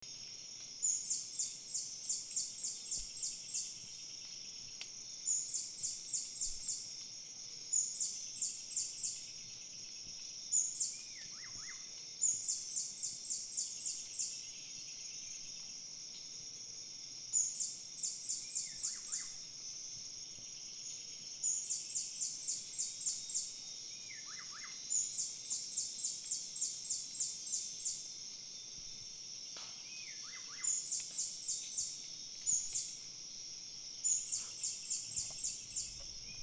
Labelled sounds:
Rufous-throated Sapphire (Hylocharis sapphirina)
- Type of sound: song
- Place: Dom Eliseu, Pará, Brazil
- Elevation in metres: 260
- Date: 2019-01-20 06:30